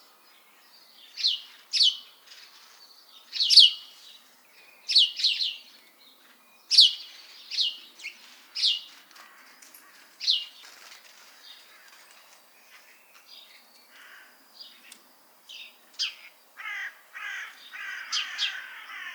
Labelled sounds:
House Sparrow (Passer domesticus)
- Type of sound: song